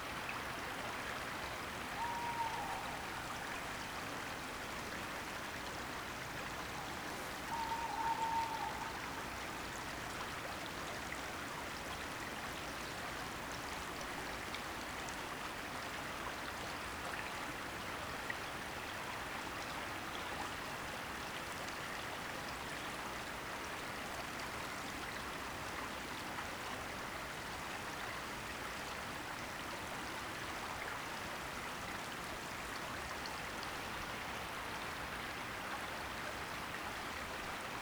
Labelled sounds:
Tawny Owl (Strix aluco)